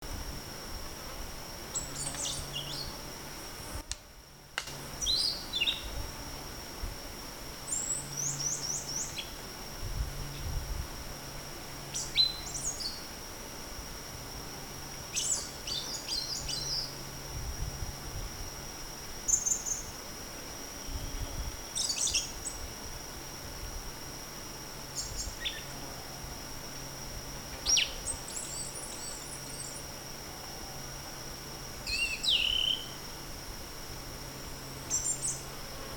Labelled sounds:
Pale-eyed Thrush (Turdus leucops)
- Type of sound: song
- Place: RNA Arrierito Antioqueño, Anorí, Antioquia, Colombia
- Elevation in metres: 1700
- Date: 2010-01-24 14:00